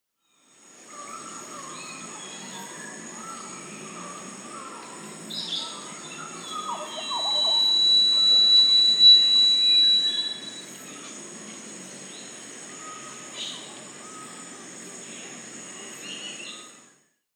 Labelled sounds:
Glossy-mantled Manucode (Manucodia ater)
- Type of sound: song
- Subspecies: ater
- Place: Warador River, Batanta, West Papua, Indonesia
- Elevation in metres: 20
- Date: 2019-08-19 09:30